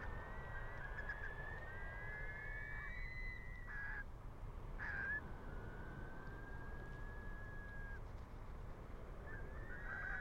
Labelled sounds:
Eurasian Whimbrel (Numenius phaeopus)
- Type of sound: call